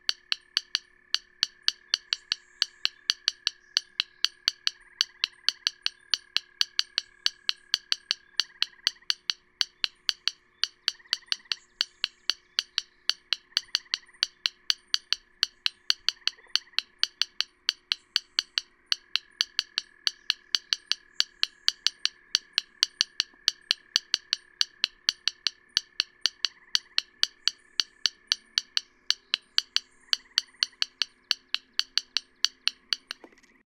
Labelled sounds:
Yellow Rail (Coturnicops noveboracensis)
- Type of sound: song